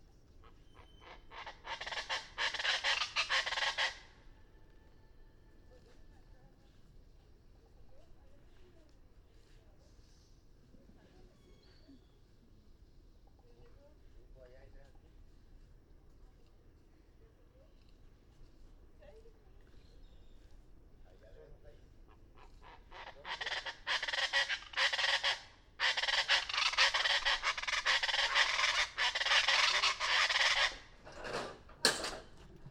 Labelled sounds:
West Mexican Chachalaca (Ortalis poliocephala)
- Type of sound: song